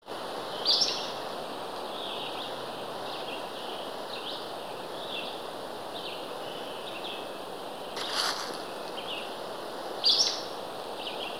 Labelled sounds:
Acadian Flycatcher (Empidonax virescens)
- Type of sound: song
- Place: Silsbee, Hardin, Texas, United States
- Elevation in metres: 30
- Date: 2002-04-26 08:30